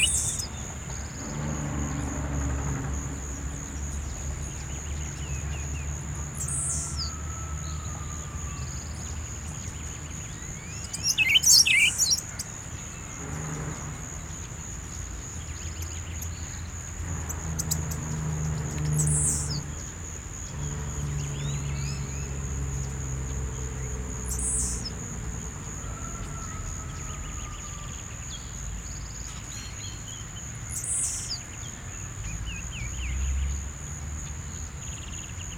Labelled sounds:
Buff-throated Saltator (Saltator maximus)
- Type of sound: song